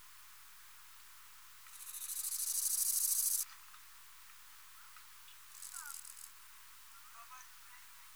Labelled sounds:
Chorthippus biguttulus
- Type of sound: calling song
- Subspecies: euhedickei
- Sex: male
- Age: adult
- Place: Bulgan Aimag, Char Buchijn Balgas (“Schwarze Ruine”), Mongolia
- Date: 1997-08-24
- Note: Filename: chopor13.wav; light: in sunlight; tape no.: S97/2; anderes, gleich singendes Tier als aufgenommene gefangen; Temperatur geschaetzt